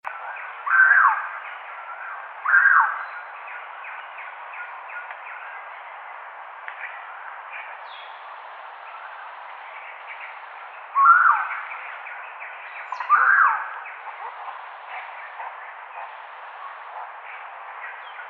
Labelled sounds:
Asian Koel (Eudynamys scolopaceus)
- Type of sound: call
- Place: Jurong Lake Gardens, Singapore
- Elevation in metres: 10
- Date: 2020-02-19 08:48
- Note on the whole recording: Recording amplified but the harshness of the call is not a result of sound distortion; the bird actually sounded as if it had sore throat